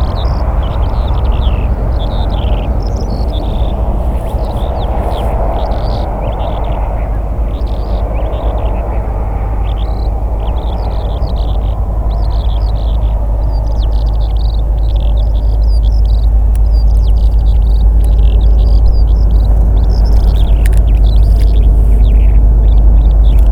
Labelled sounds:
Calandra Lark (Melanocorypha calandra)
- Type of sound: song